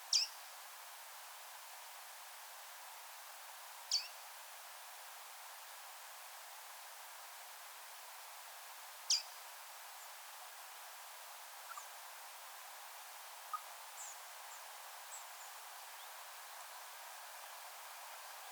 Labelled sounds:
Pallas's Leaf Warbler (Phylloscopus proregulus)
- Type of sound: call
- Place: Baikal Ringing Station, Tankhoy, Irkutsk, Russian Federation
- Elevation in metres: 440
- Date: 2018-05-15 08:53